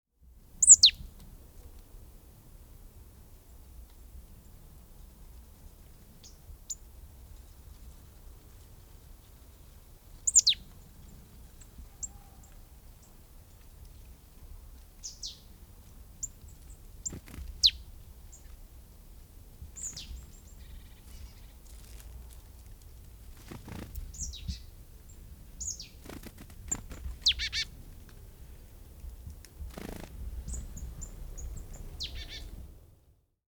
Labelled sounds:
Marsh Tit (Poecile palustris)
- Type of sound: call
- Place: Roussayrolles, Tarn, Occitanie, France
- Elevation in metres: 480
- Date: 2023-03-04 18:10